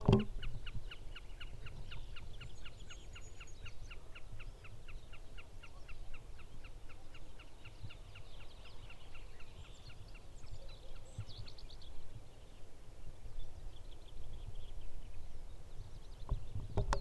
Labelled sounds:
Common Snipe (Gallinago gallinago)
- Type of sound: song
- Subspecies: gallinago
- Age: adult
- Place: Pau Velho, Praia da Vitória, Azores, Portugal
- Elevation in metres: 440
- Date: 2023-04-08 08:22